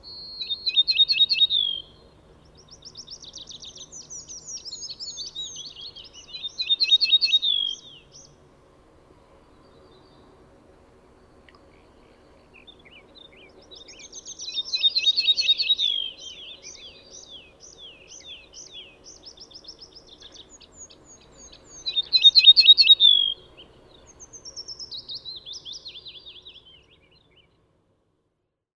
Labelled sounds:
Ortolan Bunting (Emberiza hortulana)